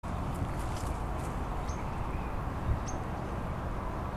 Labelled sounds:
Great Tit (Parus major)
- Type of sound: call
- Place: parque del alamillo, sevilla, andalucía, Spain
- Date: 2014-01-27
- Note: calls. Great park with natural vegetation. Varios tipos de llamadas. Gran parque periurbano con abundante vegetación autóptona de árboles y arbustos